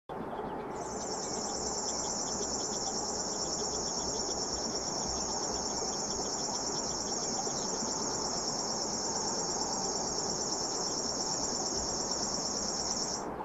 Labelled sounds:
River Warbler (Locustella fluviatilis)
- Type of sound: song
- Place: Oder-Spree (near Spreenhagen), Brandenburg, Germany
- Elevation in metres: 40
- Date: 2018-07-02 04:27